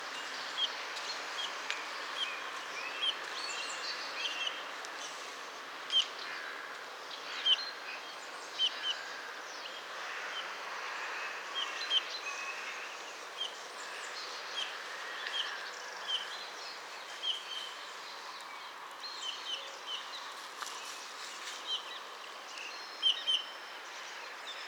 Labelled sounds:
Eurasian Bullfinch (Pyrrhula pyrrhula)
- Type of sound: call, flight call, song
- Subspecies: europaea
- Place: Gif-sur-Yvette, Essonne, Île-de-France, France
- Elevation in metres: 70
- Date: 2020-01-11 08:30
- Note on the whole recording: Flight calls then song